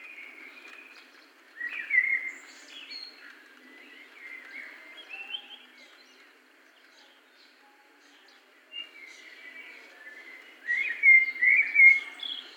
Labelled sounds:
Common Blackbird (Turdus merula)
- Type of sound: song